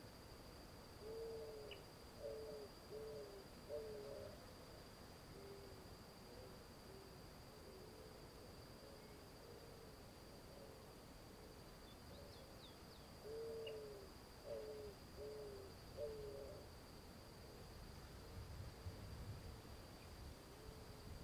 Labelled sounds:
Eared Dove (Zenaida auriculata)
- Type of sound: song
- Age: adult
- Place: Cañada de las Ovejas, Colón, Entre Ríos, Argentina
- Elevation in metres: 40
- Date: 2022-10-10 17:00